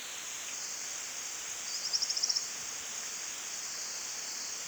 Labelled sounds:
White-lored Tyrannulet (Ornithion inerme)
- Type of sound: song
- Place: Rio dos Frades, Trancoso, Bahia, Brazil
- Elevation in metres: 50
- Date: 1997-09-19 7:45